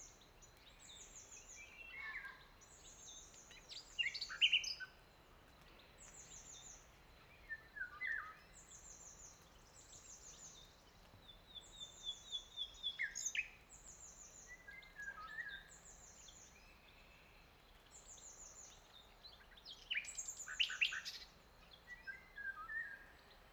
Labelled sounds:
Common Nightingale (Luscinia megarhynchos)
- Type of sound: song